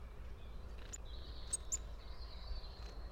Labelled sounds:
Coal Tit (Periparus ater)
- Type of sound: call
- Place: Copper Lane, Meath, County Meath, Ireland
- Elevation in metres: 90
- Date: 2022-03-03 17:00